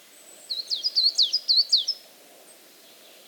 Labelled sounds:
Coal Tit (Periparus ater)
- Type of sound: song
- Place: De Zoom - Kalmthoutse Heide (near Essen), Antwerpen, Vlaanderen, Belgium
- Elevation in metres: 20
- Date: 2019-06-22 00:00